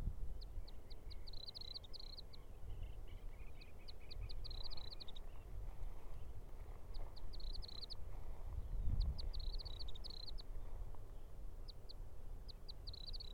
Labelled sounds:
Buff-winged Cinclodes (Cinclodes fuscus)
- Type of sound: song